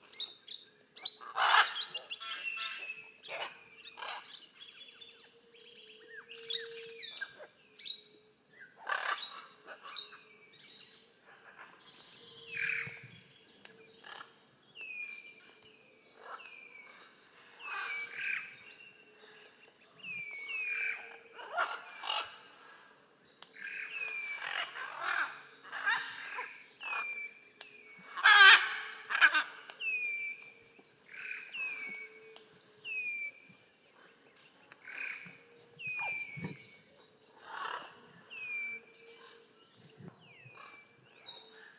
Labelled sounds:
Military Macaw (Ara militaris)
- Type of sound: call